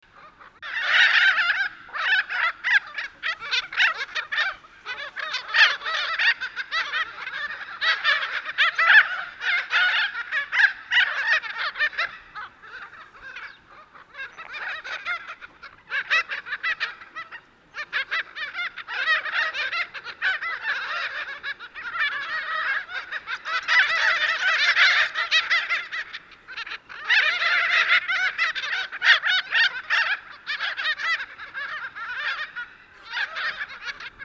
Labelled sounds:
Maroon-fronted Parrot (Rhynchopsitta terrisi)
- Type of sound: call
- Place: El Hondable nesting cliffs, Nuevo León, Mexico
- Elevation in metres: 2400
- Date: 2016-06-08 11:00
- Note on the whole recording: Calls from the entire flock at the nesting cliffs, given right after they were flushed off the cliff by a passing Red-tailed Hawk, and the proceeded to escort it as it flew away from the cliffs